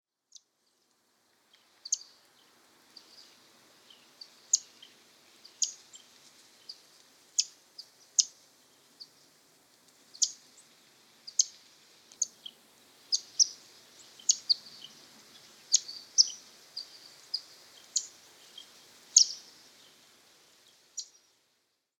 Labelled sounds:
Palm Warbler (Setophaga palmarum)
- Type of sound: call
- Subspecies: palmarum
- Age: adult
- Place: Skidaway Island, Chatham County, GA USA, United States
- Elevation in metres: 50
- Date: 2021-11-25 09:00
- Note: Scruffy field which holds this species in fair abundance all winter